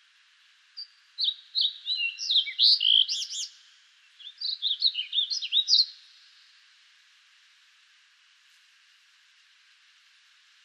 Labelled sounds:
Slate-colored Fox Sparrow (Passerella schistacea)